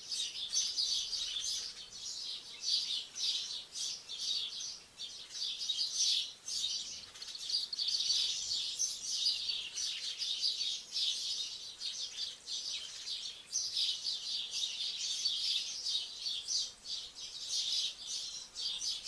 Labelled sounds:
House Sparrow (Passer domesticus)